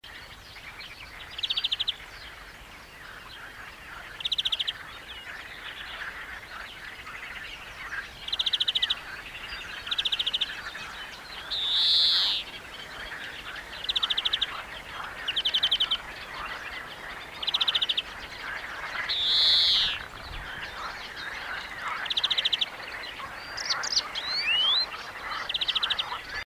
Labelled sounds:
European Greenfinch (Chloris chloris)
- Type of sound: song
- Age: adult
- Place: Gülpe, village, Germany
- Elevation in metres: 30
- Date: 2021-05-17 14:06